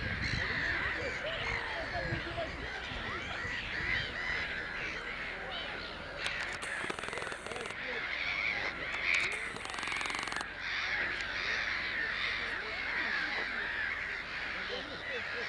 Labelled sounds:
Mute Swan (Cygnus olor)
- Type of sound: call